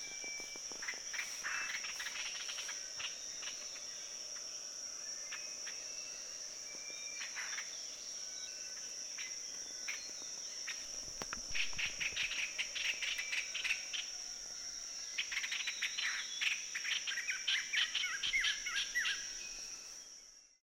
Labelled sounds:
Cabanis's Greenbul (Phyllastrephus cabanisi)